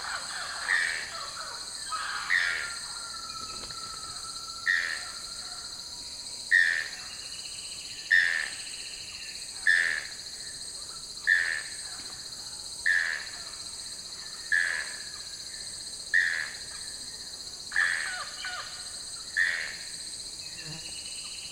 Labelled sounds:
Channel-billed Toucan (Ramphastos vitellinus)
- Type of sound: song